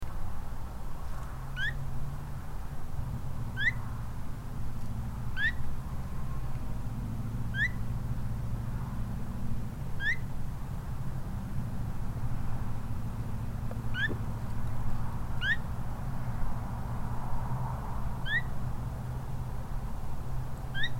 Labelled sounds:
Phainopepla (Phainopepla nitens)
- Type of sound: call
- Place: Greasewood County Park, Tucson, Pima County, Arizona, United States
- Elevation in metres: 750
- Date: 2014-01-04 14:08
- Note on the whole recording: Same individual as XC173173. Habitat is Sonoran desert scrubland